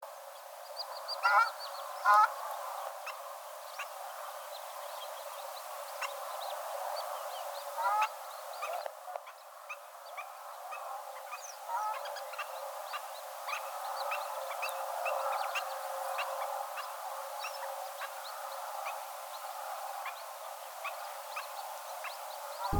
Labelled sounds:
Ruddy Shelduck (Tadorna ferruginea)
- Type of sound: flight call
- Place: Kazaly District, Kyzylorda Province, Kazakhstan
- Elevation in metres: 90
- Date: 2014-05-16 06:00